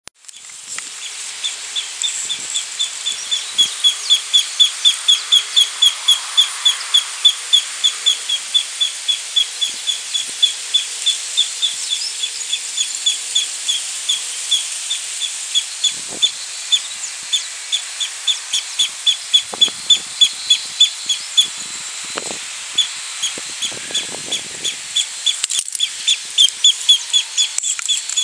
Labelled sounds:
Pearl Kite (Gampsonyx swainsonii)
- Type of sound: song
- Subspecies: leonae
- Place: Via La Voragine Ecoparque 2 entrada, Cali, Valle del Cauca, Colombia
- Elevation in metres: 1100
- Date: 2020-11-03 11:00